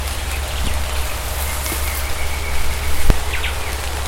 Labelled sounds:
Straight-billed Woodcreeper (Dendroplex picus)
- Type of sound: song
- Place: Santuario de fauna y flora los Colorados, San Juán Nepomuceno, Bolívar, Colombia
- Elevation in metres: 260
- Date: 2017-08-06 07:00
- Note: One male perched on a tree in woodland near dry forest. Recording distance was 15 meters or more